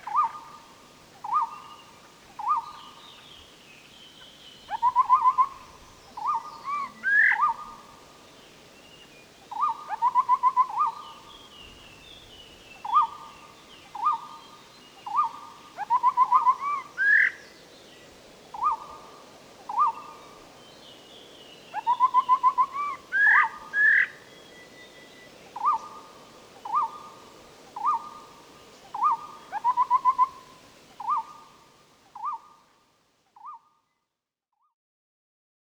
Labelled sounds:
White-browed Scimitar Babbler (Pomatorhinus schisticeps)
- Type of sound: song